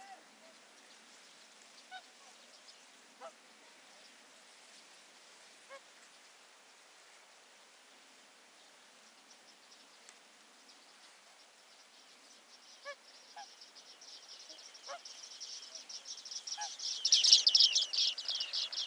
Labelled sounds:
Bearded Reedling (Panurus biarmicus)
- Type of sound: flight call